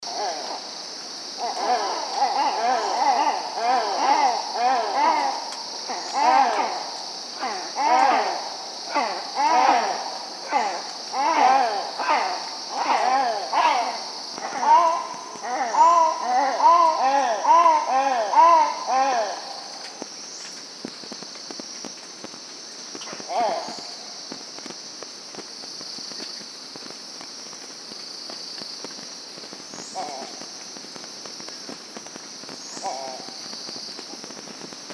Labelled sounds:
Rufous Hornbill (Buceros hydrocorax)
- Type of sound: call
- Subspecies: semigaleatus
- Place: Near waterfall trail, Samar National Park, Eastern Visayas, Philippines
- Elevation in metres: 190
- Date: 2020-02-19 08:06
- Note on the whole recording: [Southern Rufous Hornbill B. mindanensis] Three birds